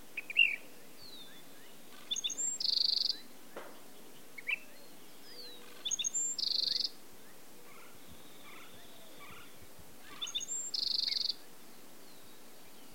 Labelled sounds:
Black-throated Sparrow (Amphispiza bilineata)
- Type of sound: song